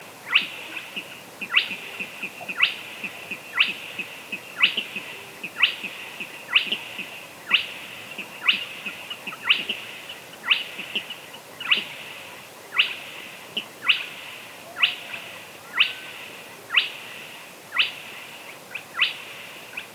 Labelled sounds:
Spotted Crake (Porzana porzana)
- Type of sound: song
- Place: Biebrza Marshes, Dluga Luka, Poland
- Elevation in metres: 100
- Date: 2013-04-25 21:18